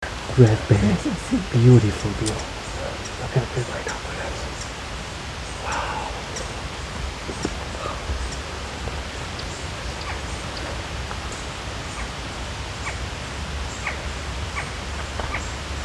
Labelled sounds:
Resplendent Quetzal (Pharomachrus mocinno)
- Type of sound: call, flight call
- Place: near Paraiso Lodge, Parque Nacional Los Quetzales (near San Gerardo de Dota), Dota, Cartago, Costa Rica
- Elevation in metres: 2400
- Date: 2015-02-18 15:57
- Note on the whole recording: two males seen, sitting in big trees, shouting and then flying. Distance between 20 and 50 m, not rainy